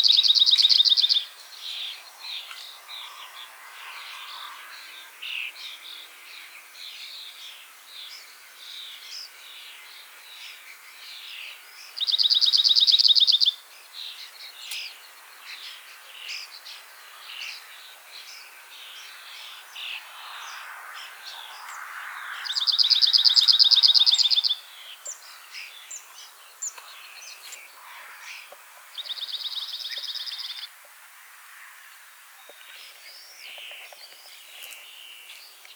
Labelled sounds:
Cirl Bunting (Emberiza cirlus)
- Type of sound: song